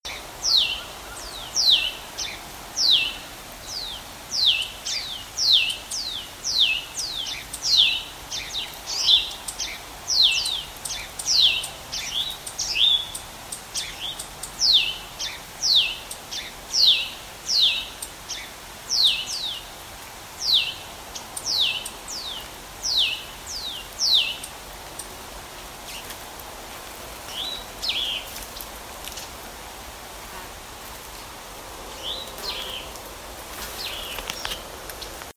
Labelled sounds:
Hutton's Vireo (Vireo huttoni)
- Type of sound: call, song
- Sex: male
- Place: Hassayampa River Preserve, Maricopa County, Arizona, United States
- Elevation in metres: 600
- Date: 2017-10-15 15:00
- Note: 4 birds traveling together. Recorded with iPhone SE, amplification and high pass filter used in Audacity